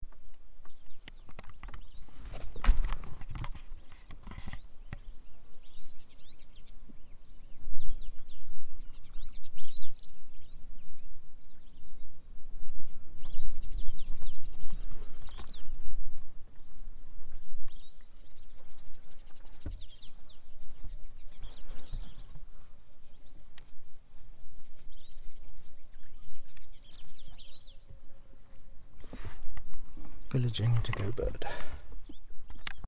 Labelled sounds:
Dusky Indigobird (Vidua funerea)
- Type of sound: song
- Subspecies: funerea
- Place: Matutuíne District, Maputo Province, Mozambique
- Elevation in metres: 50
- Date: 2019-01-05 09:00
- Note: This is Dusky Indigobird, not Village Indogobird as I thought and commented on the recording. Note mimicry of host species African Firefinch